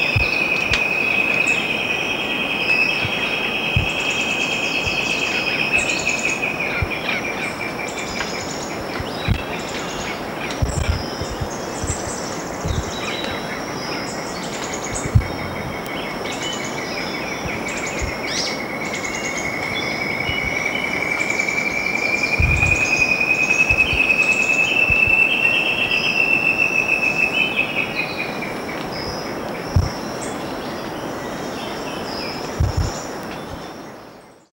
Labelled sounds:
Tyrannine Woodcreeper (Dendrocincla tyrannina)
- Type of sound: song